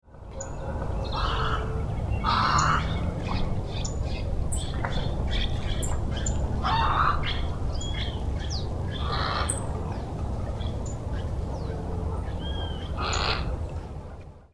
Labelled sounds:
Snowy Egret (Egretta thula)
- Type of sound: call?
- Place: Parque Barigui, Curitiba - Paraná State, Brazil
- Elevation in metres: 934
- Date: 2010-06-24 09:19